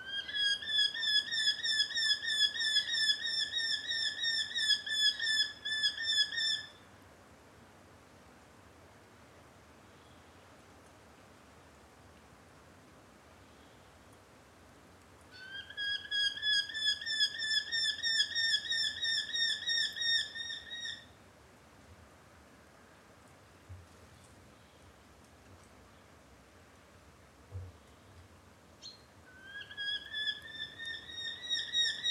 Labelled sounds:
Eurasian Hobby (Falco subbuteo)